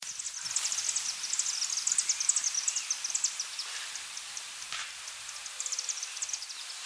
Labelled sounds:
Chimney Swift (Chaetura pelagica)
- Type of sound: flight call
- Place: Near my old house, Croton, New York, United States
- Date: 2013-06-17 18:50